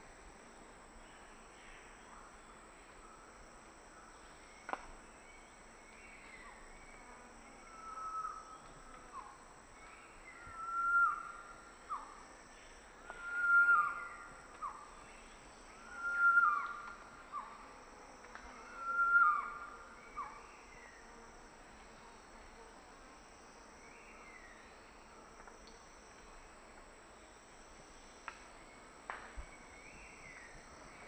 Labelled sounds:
Pavonine Quetzal (Pharomachrus pavoninus)
- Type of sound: song